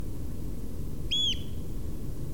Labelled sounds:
Eurasian Oystercatcher (Haematopus ostralegus)
- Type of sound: flight call, nocturnal flight call
- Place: Great Britain (near Hunmanby), North Yorkshire, England, United Kingdom
- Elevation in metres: 60
- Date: 2021-04-03 23:45